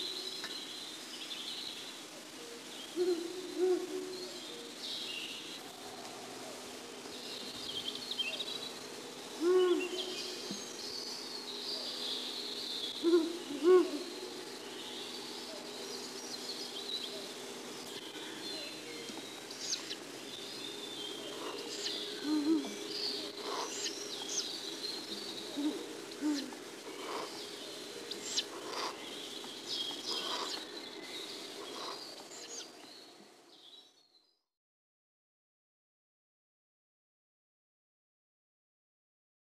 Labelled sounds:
Ural Owl (Strix uralensis)
- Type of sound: call